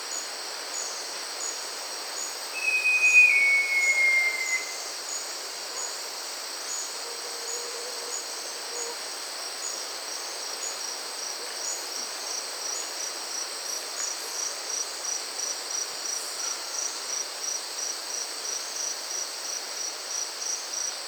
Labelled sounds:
Great Jacamar (Jacamerops aureus)
- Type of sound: song
- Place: Reserva Natural Palmarí, Rio Javarí, AM, Brazil
- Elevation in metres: 80
- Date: 2019-01-13 09:30